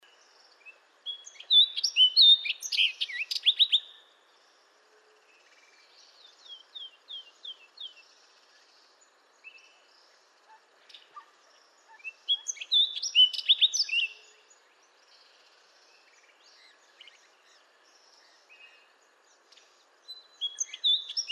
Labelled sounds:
Orchard Oriole (Icterus spurius)
- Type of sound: song
- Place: Arroyo Mentidero y Rio Cuchujaqui, Sonora, Mexico
- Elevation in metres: 200
- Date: 2018-07-24 09:12